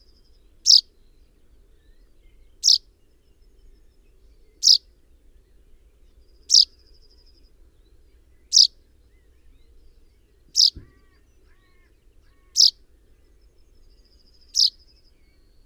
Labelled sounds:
Common Chaffinch (Fringilla coelebs)